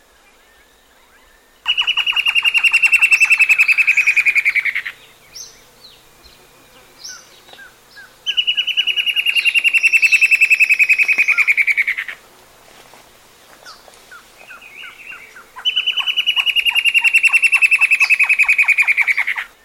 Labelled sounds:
White-browed Antbird (Myrmoborus leucophrys)
- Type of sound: song
- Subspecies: leucophrys
- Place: Quebrada Upaquihua (Tarapoto) San Martin, Peru
- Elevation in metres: 420
- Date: 2014-05-20 13:00